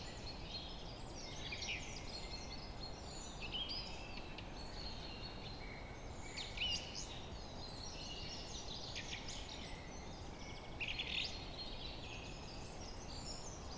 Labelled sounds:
Eurasian Three-toed Woodpecker (Picoides tridactylus)
- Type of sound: drumming